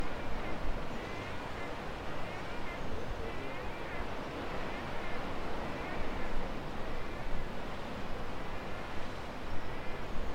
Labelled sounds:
Yellow-legged Gull (Larus michahellis)
- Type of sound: call
- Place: Baix Empordà (near Begur), Girona, Catalunya, Spain
- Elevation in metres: 90
- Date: 2020-07-04 07:30